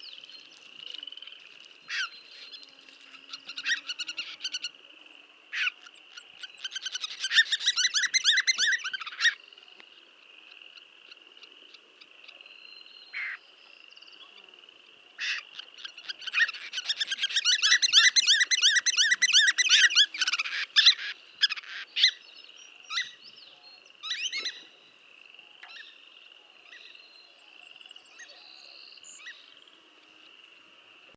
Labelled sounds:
Hudsonian Godwit (Limosa haemastica)